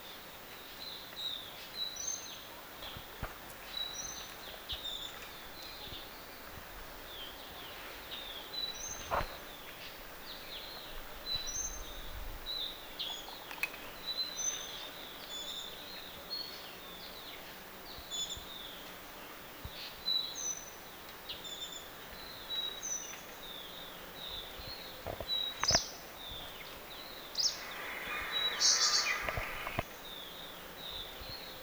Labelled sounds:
Black-and-orange Flycatcher (Ficedula nigrorufa)
- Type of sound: song
- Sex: male
- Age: adult
- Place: Cairn Hill Forest, Ooty, The Nilgiris County, Tamil Nadu, India
- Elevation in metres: 2200
- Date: 2022-11-22 12:30
- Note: One agitated (?) call at the very end of the recording. Unmodified recording accept for a little bit of noise (made by myself in the field) cut out. Added since there are hardly any recordings of its song in the database!